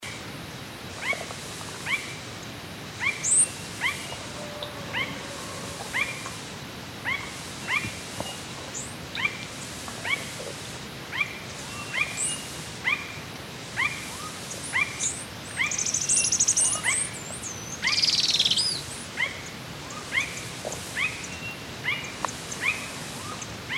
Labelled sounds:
Yellow-breasted Brushfinch (Atlapetes latinuchus)
- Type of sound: call, duet
- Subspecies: comptus
- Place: Azuay: Cebadillas 8 km SSE Pucará, Ecuador
- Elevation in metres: 2000
- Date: 1998-11-22 06:15